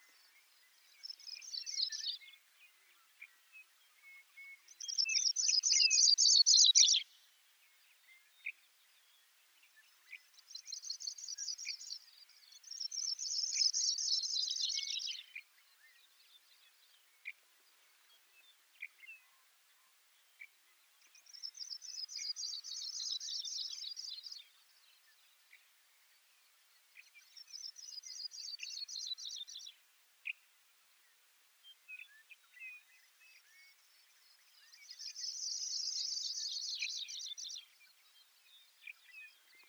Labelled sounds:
Sprague's Pipit (Anthus spragueii)
- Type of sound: flight song